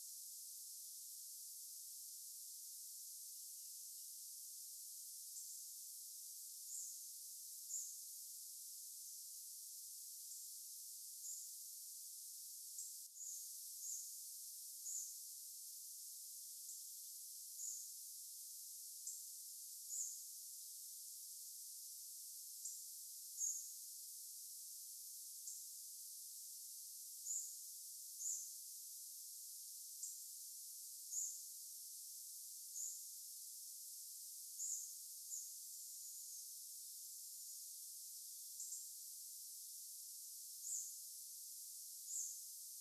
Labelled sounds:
Hawfinch (Coccothraustes coccothraustes)
- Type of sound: call